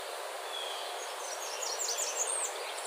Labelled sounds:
Blackburnian Warbler (Setophaga fusca)
- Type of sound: song
- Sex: male
- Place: Dover, Kent County, Delaware, United States
- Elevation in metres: 10
- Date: 2016-05-13 09:00
- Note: Filtered wind noise. Bird feeding in the tree in our backyard. Very cloudy and windy today, and rather cool